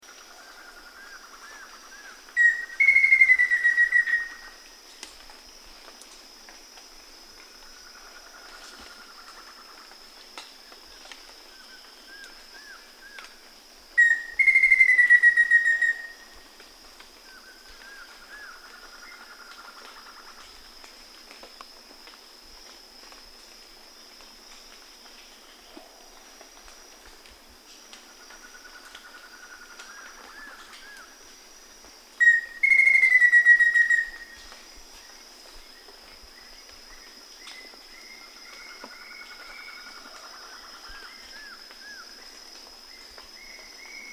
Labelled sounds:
Black-faced Antthrush (Formicarius analis)
- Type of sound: song
- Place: Colniza, Mato Grosso, Brazil
- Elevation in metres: 100
- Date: 2016-07-16 10:30